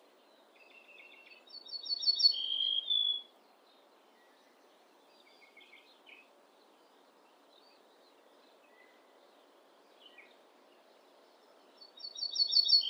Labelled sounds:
Ortolan Bunting (Emberiza hortulana)
- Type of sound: song
- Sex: male
- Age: adult
- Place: Oder-Spree (near Storkow (Mark)), Brandenburg, Germany
- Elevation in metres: 40
- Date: 2020-05-14 05:36